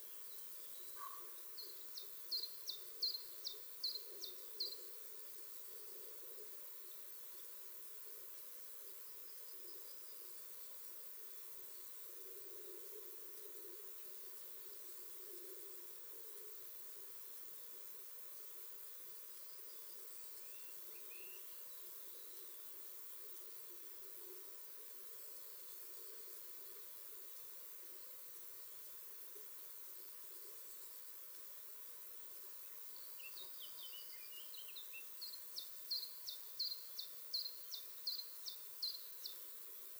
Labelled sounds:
Common Chiffchaff (Phylloscopus collybita)